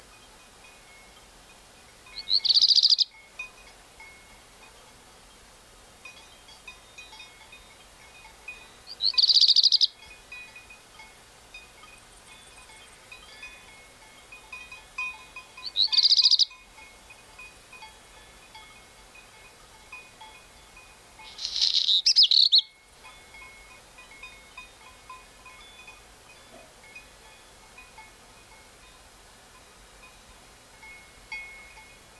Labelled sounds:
Black Redstart (Phoenicurus ochruros)
- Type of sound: song
- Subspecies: gibraltariensis
- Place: Staldenried, Visp, Wallis, Switzerland
- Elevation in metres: 1900
- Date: 2020-07-28 05:55